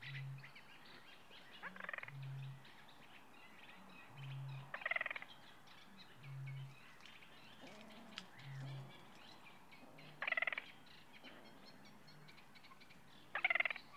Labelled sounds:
Little Crake (Zapornia parva)
- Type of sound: call
- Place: Värstamaden, Kvismaren, Örebro Municipality, Örebro län, Sweden
- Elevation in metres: 20
- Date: 2020-05-28 22:15
- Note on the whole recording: Female calls from the reed